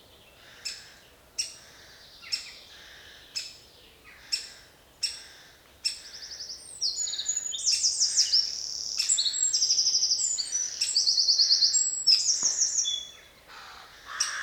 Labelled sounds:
Great Spotted Woodpecker (Dendrocopos major)